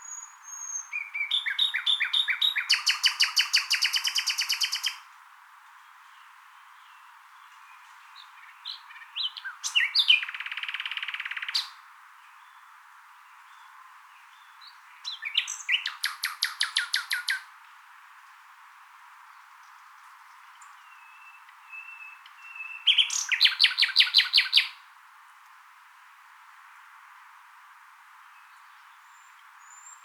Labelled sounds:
Common Nightingale (Luscinia megarhynchos)
- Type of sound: song